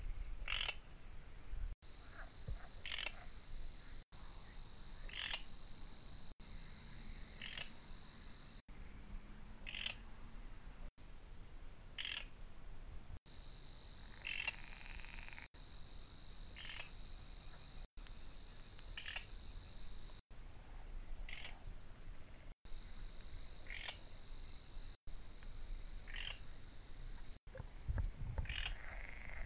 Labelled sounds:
Baillon's Crake (Zapornia pusilla)
- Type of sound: call